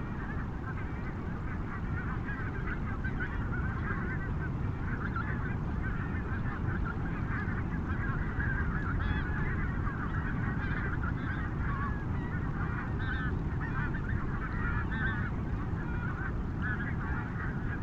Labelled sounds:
Pink-footed Goose (Anser brachyrhynchus)